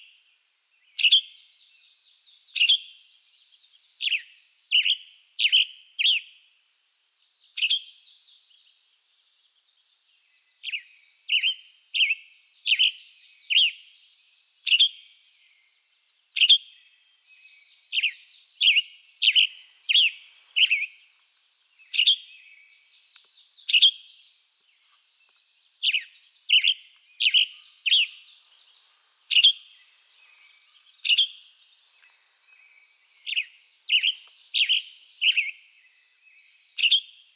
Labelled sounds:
Western Tanager (Piranga ludoviciana)
- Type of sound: dawn song